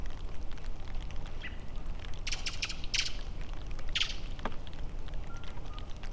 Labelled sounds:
Redwing (Turdus iliacus)
- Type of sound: alarm call, nocturnal flight call
- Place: Arrondissement de Tulle (near Tulle), Corrèze, Nouvelle-Aquitaine, France
- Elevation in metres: 320
- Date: 2024-02-19 01:57
- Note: Bonjour, Un cri nocturne le 19/02/2024 à 01h57, que je n'arrive pas à identifier. Merci d'avance Pierre